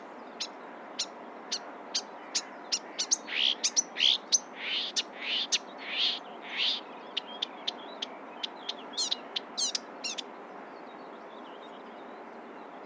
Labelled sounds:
Marsh Warbler (Acrocephalus palustris)
- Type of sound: song